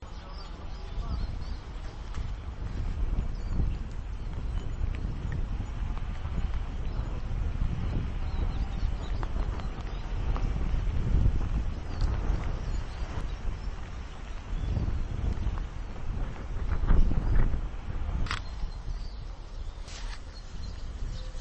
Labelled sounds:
Eurasian Siskin (Spinus spinus)
- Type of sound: call, flight call
- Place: Gmina Kęty (near Kęty), Powiat oświęcimski, Małopolskie, Poland
- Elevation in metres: 280
- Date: 2022-02-11 13:40